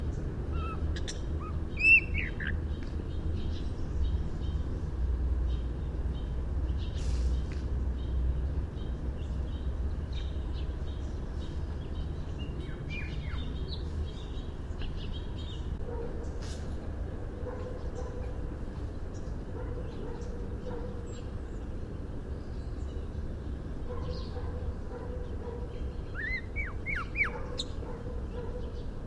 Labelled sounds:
Blue Mockingbird (Melanotis caerulescens)
- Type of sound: song
- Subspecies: caerulescens
- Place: Mx, Distrito Federal, Lomas de Bezares, Calle Colina, Mexico
- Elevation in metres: 2400
- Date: 2016-09-25 08:30
- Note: WILDTRONICS MONO AMPLIFIED DR 05